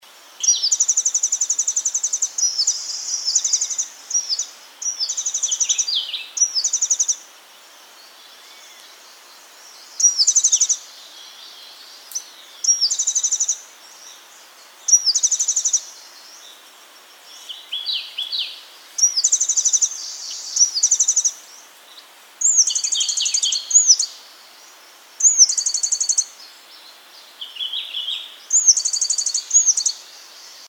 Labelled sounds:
Fire-capped Tit (Cephalopyrus flammiceps)
- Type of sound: call
- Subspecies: olivaceus
- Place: Wu Yi-Peng, Sichuan, China
- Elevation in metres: 2550
- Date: 2006-04-25 08:30